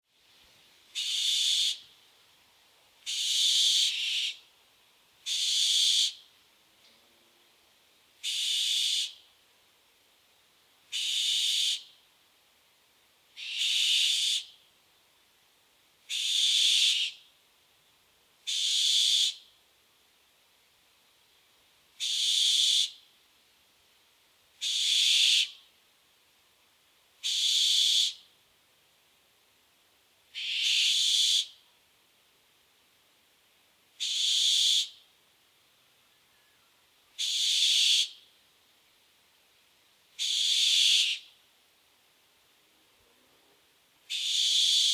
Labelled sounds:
Australian Masked Owl (Tyto novaehollandiae)
- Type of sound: call
- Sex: female, male
- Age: juvenile
- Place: Long Point, Campbelltown City Council, New South Wales, Australia
- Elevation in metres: 40
- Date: 2016-07-23 20:30
- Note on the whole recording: Female and male fledged young. Female calls first